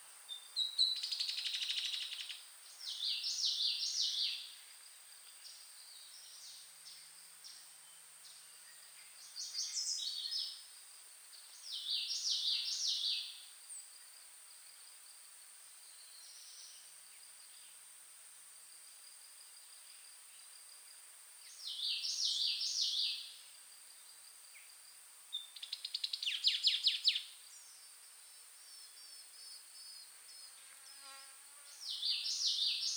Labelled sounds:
Abert's Towhee (Melozone aberti)
- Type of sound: song